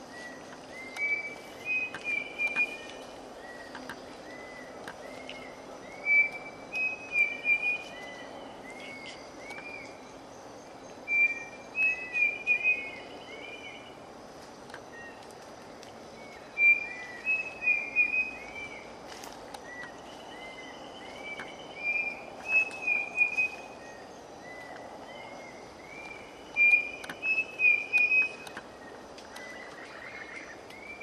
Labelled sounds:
Pavonine Cuckoo (Dromococcyx pavoninus)
- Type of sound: song
- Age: adult
- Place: Trilha do rio - Flona de Carajás - Parauapebas, Pará, Brazil
- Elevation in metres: 150
- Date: 2023-09-07 6:15
- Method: in the hand